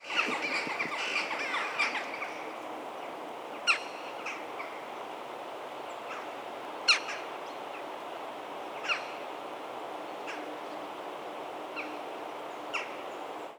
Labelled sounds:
Western Jackdaw (Coloeus monedula)
- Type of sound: call
- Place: Baggböle, Umeå, Västerbottens län, Sweden
- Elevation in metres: 10
- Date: 2017-09-25 13:00